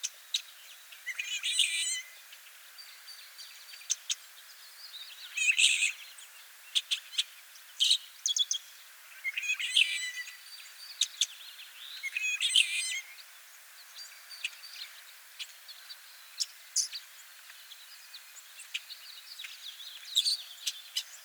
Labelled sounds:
Red-winged Blackbird (Agelaius phoeniceus)
- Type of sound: call, song
- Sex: male
- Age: adult
- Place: Privanzas Los Mochis Ahome, Sinaloa, Mexico
- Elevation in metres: 10
- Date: 2020-03-01 08:30